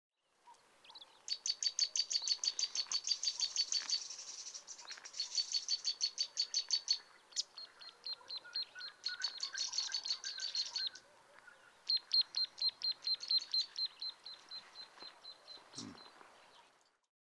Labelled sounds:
Karoo Prinia (Prinia maculosa)
- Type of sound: song
- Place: Tangua river bridge south of Calvinia, Northern Cape, South Africa
- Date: 2017-09-19 15:00